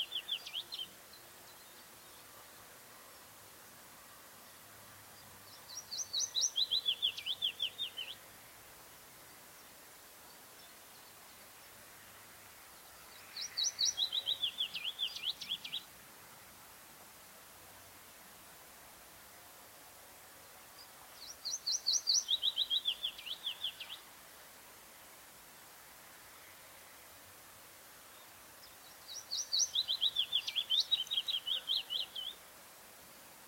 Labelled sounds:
Willow Warbler (Phylloscopus trochilus)
- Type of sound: song